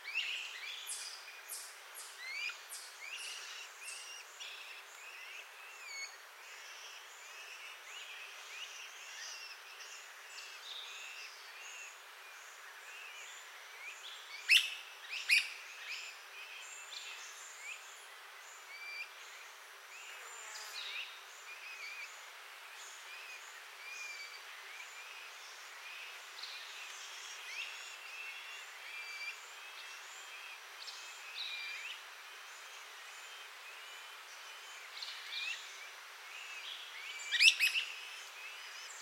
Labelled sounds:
Great Crested Flycatcher (Myiarchus crinitus)
- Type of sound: call